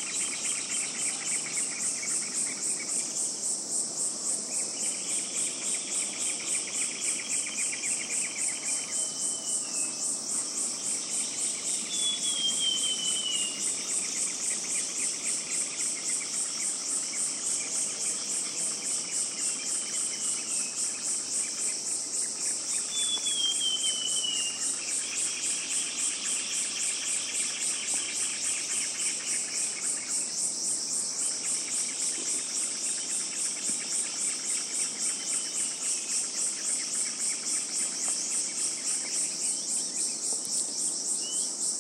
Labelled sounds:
Mountain Bamboo Partridge (Bambusicola fytchii)